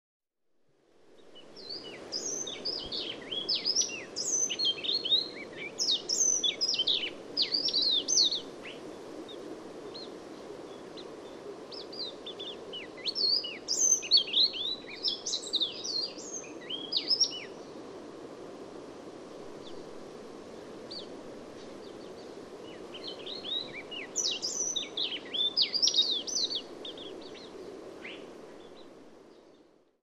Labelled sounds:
Fiji White-eye (Zosterops explorator)
- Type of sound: song
- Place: Vunisea - Namara Road, Kadavu, Fiji
- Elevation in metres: 100
- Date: 2012-06-28 13:36
- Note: Bird singing from top strata of a patch of secondary forest. Recording Equipment: Telinga Pro 7 Stereo Dat Mic, Sound Devices 702